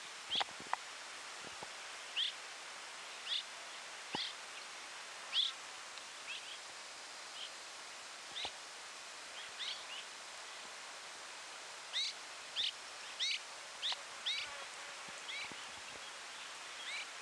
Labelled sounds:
Red-rumped Swallow (Cecropis daurica)
- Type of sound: call
- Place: Chervemba-area_ca.2250m, Ndundulu Forest, Udzungwa Mts, Tanzania
- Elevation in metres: 2250
- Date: 2007-03-08
- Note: Up to 10 individual fouraging along the ridge - potential breeding area with african black swift breeding too